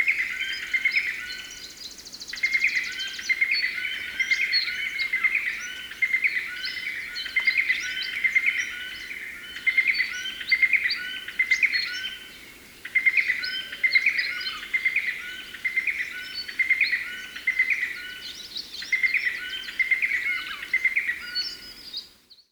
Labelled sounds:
Collared Grosbeak (Mycerobas affinis)
- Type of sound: song